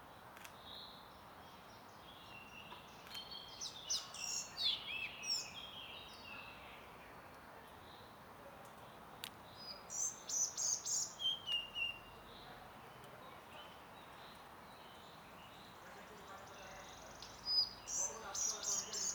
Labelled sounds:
Collared Flycatcher (Ficedula albicollis)
- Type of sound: song